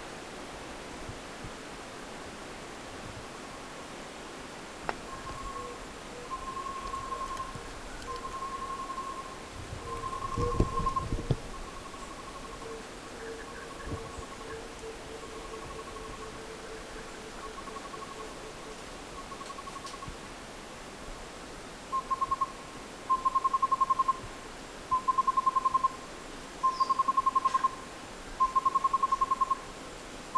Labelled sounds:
Yellow-rumped Tinkerbird (Pogoniulus bilineatus)
- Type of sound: song